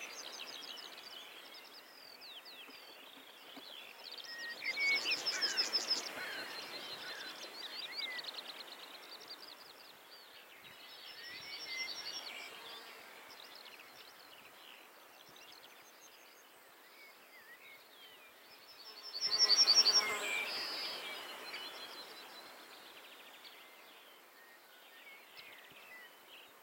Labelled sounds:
Eurasian Skylark (Alauda arvensis)
- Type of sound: song